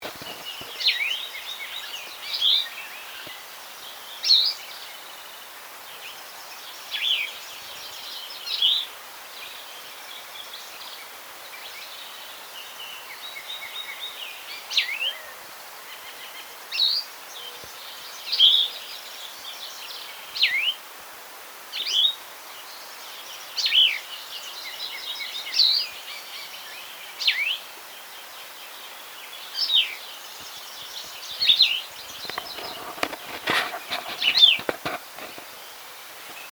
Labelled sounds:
Cassin's Vireo (Vireo cassinii)
- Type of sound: song
- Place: Nixon, Washoe County, Nevada, United States
- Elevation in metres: 1200
- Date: 2017-05-22 06:30
- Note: Had a muted but distinct yellow wash on flanks, ID certainty 95%. Foraging in a medium sized cottonwood about 25ft from me. Amplified and high pass filter with Audacity. Recorded on Olympus LS-P2